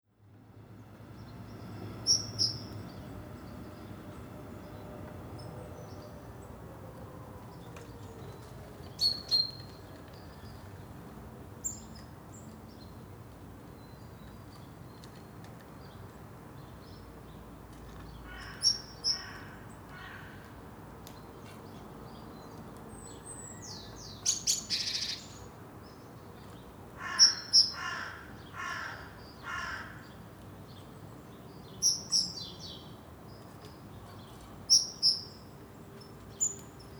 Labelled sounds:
Great Tit (Parus major)
- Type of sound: call
- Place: Walheim, Baden-Württemberg, Germany
- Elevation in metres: 180
- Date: 2015-09-05